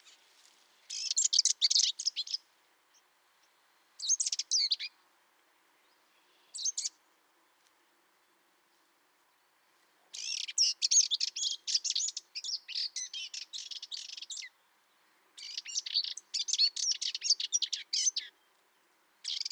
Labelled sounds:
Moltoni's Warbler (Curruca subalpina)
- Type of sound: song